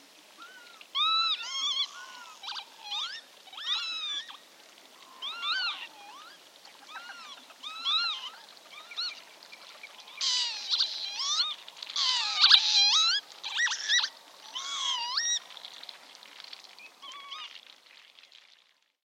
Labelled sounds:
Northern Lapwing (Vanellus vanellus)
- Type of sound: call